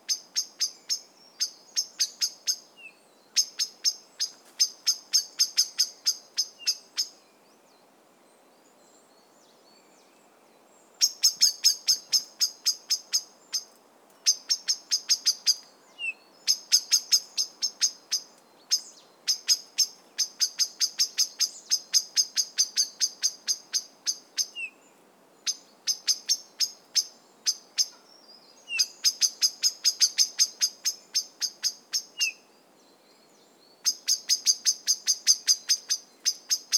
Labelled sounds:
Common Blackbird (Turdus merula)